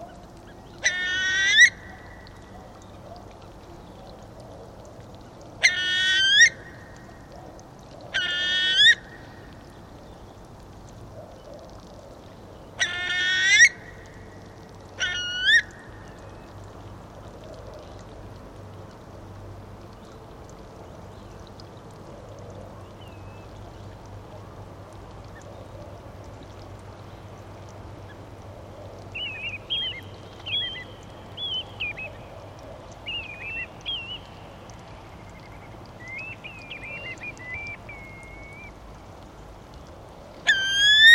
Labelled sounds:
Eurasian Curlew (Numenius arquata)
- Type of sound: call